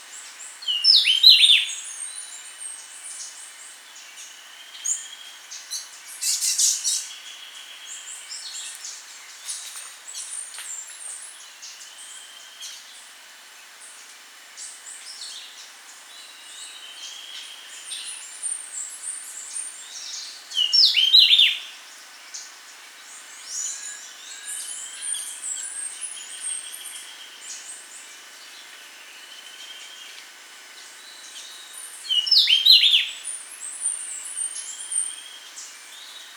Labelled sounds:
Rufous-breasted Wren (Pheugopedius rutilus)
- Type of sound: song
- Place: Radisson Summit Hotel nature trail, Panamá, Panama
- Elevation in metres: 110
- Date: 2018-03-26 07:35
- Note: Recording high-pass filtered. Dense forest along nature trail